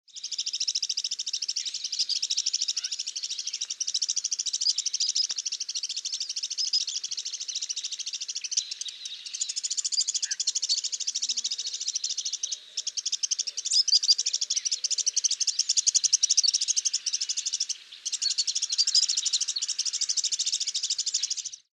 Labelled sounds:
Tufted Tit-Spinetail (Leptasthenura platensis)
- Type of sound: twittering
- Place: North of Cafayate, Salta, Argentina
- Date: 2013-10-14 10:00